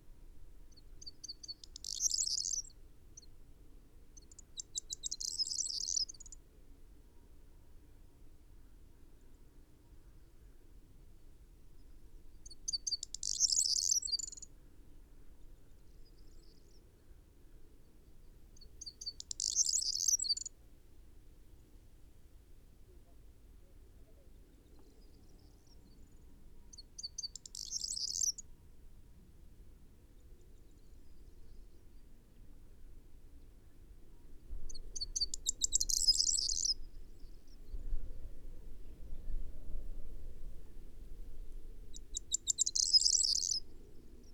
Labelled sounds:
Corn Bunting (Emberiza calandra)
- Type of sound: song